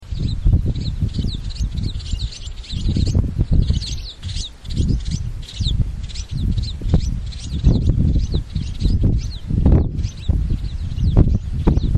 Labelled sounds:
Brown-and-yellow Marshbird (Pseudoleistes virescens)
- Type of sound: call
- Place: Banhado do Maçarico region, Rio Grande, Rio Grande do Sul, Brazil
- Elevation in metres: 8
- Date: 2012-06-12 17:00
- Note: Arround 50 individuals in flight heading towards roost